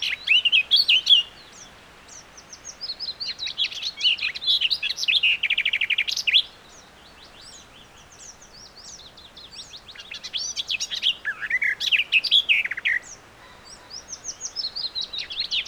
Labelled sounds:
Garden Warbler (Sylvia borin)